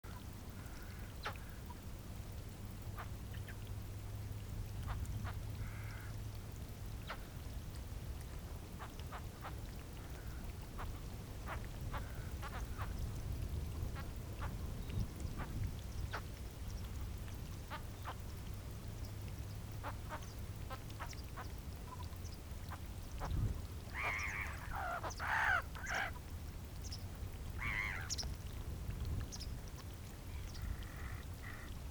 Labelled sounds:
Ruff (Calidris pugnax)
- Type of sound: call
- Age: juvenile
- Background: Ruff (Calidris pugnax)
- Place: Novocheboksarsk, gorod Novocheboksarsk, Chuvash Republic, Russian Federation
- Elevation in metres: 60
- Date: 2015-08-29 10:00